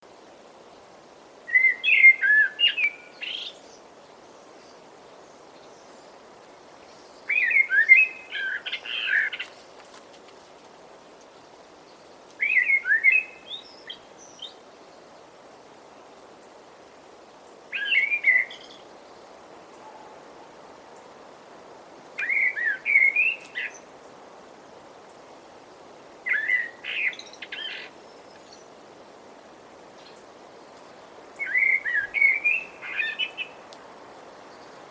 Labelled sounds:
Common Blackbird (Turdus merula)
- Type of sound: song
- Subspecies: merula
- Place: Kuligow, Mazowieckie region, Poland
- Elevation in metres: 60
- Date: 2009-03-21